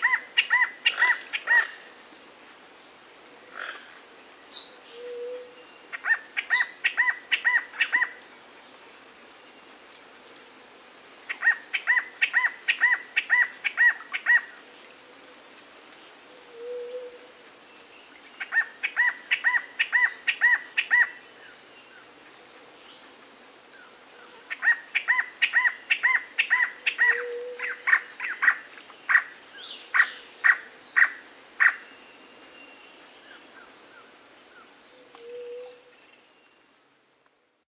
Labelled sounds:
Rio Branco Antbird (Cercomacra carbonaria)
- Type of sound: song